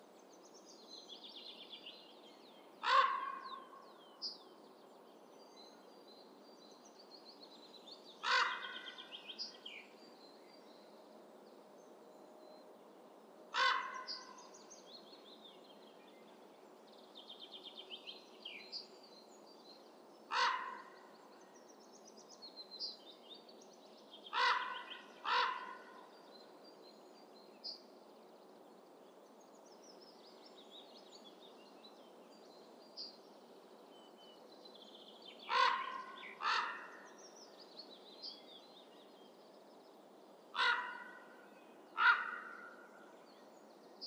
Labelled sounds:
Northern Raven (Corvus corax)
- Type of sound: call
- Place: Oder-Spree (near Storkow (Mark)), Brandenburg, Germany
- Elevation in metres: 40
- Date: 2020-05-05 07:36